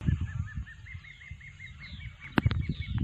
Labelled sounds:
Eastern Chanting Goshawk (Melierax poliopterus)
- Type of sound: song
- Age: adult
- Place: Road past Amboseli sopa lodge, Amboseli Np, Kenya
- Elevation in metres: 1300
- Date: 2021-05-08 8:58